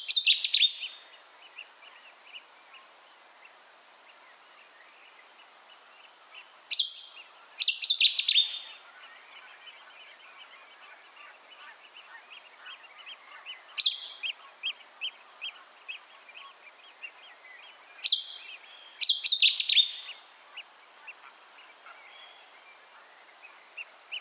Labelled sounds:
Cetti's Warbler (Cettia cetti)
- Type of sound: song